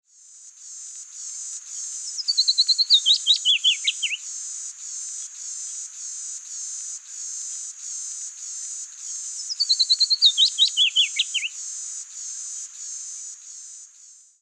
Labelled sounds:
Willow Warbler (Phylloscopus trochilus)
- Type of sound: song
- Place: Vaalkop Dam, Bird Sanctuary section, North West, South Africa
- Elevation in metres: 1000
- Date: 2016-12-24 11:00
- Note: Two short sequences. A million cicadas in the background